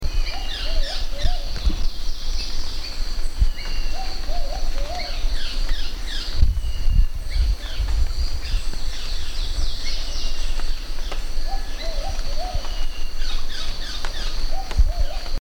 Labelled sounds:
Olive Tanager (Chlorothraupis frenata)
- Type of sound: call
- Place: Amazonia Lodge, Alto Madre de Dios, Peru
- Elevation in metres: 500
- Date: 2003-09-05 7:00